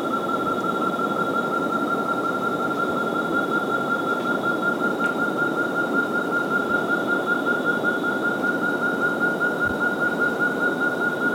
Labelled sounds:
Schwartz's Antthrush (Chamaeza turdina)
- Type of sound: song